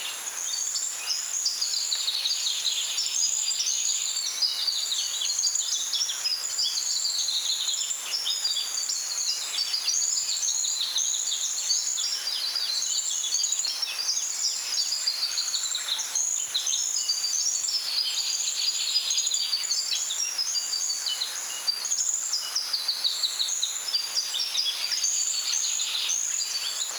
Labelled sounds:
Olive Sunbird (Cyanomitra olivacea)
- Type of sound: song
- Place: Lulalo-camp_Nyumbanitu, Tanzania
- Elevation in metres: 1400
- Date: 2002-12-26
- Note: Filtering option 'high pass' used in Audacity